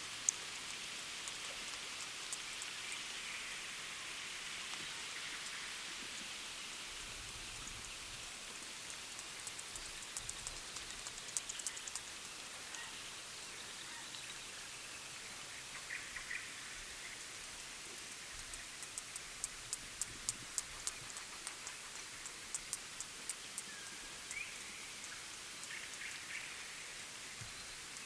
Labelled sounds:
Common Noctule (Nyctalus noctula)